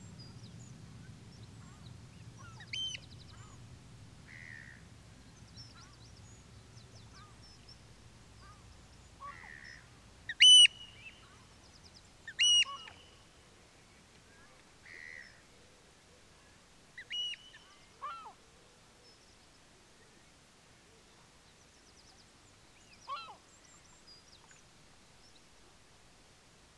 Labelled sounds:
Eurasian Oystercatcher (Haematopus ostralegus)
- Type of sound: flight call
- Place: Barleycove, County Cork, Ireland
- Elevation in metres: 0
- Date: 2022-07-25 07:00